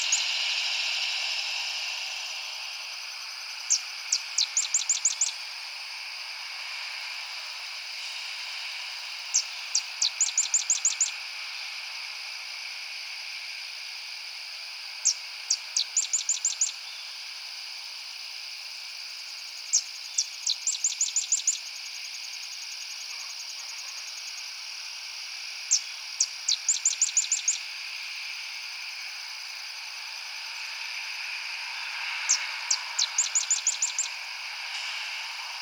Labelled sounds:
Sedge Wren (Cistothorus stellaris)
- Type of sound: song